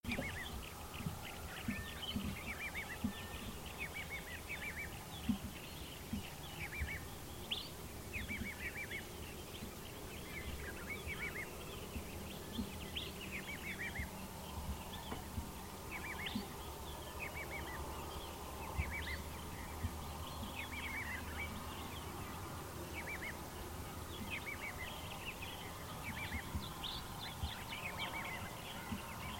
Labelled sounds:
Red-faced Mousebird (Urocolius indicus)
- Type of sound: call
- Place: Grahamstown, Western District, Eastern Cape, South Africa
- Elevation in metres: 550
- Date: 2015-08-08 10:30
- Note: Birds heard calling from Acacia Karoo vegetation